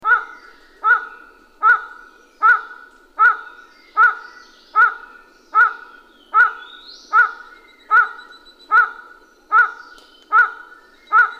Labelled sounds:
Highland Tinamou (Nothocercus bonapartei)
- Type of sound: song
- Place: Puntarenas, Costa Rica
- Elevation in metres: 1400
- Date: 2013-05-30 05:55
- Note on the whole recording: low in vegetation or on ground